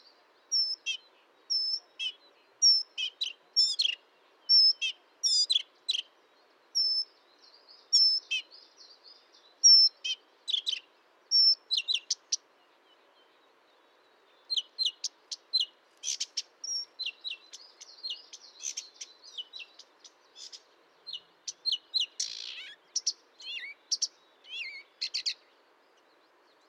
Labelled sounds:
Blyth's Reed Warbler (Acrocephalus dumetorum)
- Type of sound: song